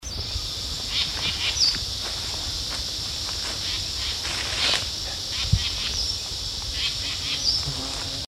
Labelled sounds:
Spot-winged Monarch (Symposiachrus guttula)
- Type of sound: call
- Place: Varirata National Park, National Capital District, Papua New Guinea
- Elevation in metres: 750
- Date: 2006-12-23 09:55
- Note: Seen. Ref.: NK (B 471-473)